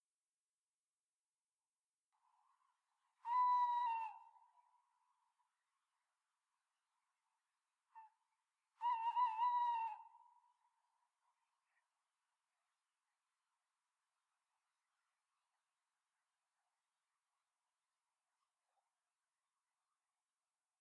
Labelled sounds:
Tawny Owl (Strix aluco)
- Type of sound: call, song
- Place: Puszcza Niepołomicka (Niepołomicka Forest), Poland
- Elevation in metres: 200
- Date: 2013-11-18 22:40